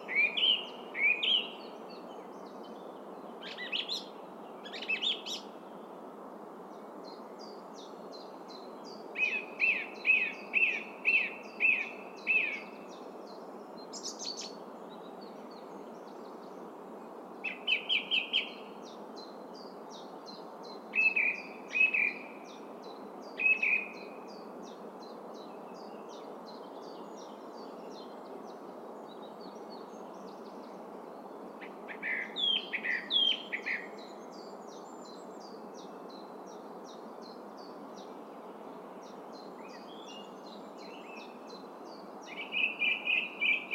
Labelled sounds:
Song Thrush (Turdus philomelos)
- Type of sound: song